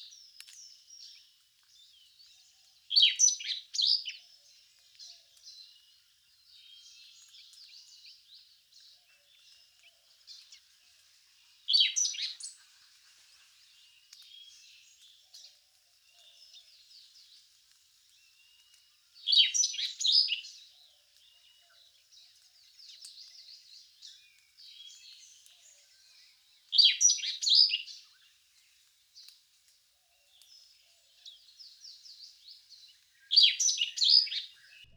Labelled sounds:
Orange-billed Nightingale-Thrush (Catharus aurantiirostris)
- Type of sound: song